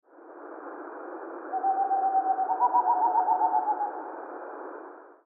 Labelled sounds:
White-throated Screech Owl (Megascops albogularis)
- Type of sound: song
- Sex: female, male
- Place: Parque Natural Chicaque, Cundinamarca, Colombia
- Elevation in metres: 2200
- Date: 2014-02-17 08:30
- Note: Humid, mossy cloud forest, canopy 12-15m, with cluttered understory and midstory. Minor filtering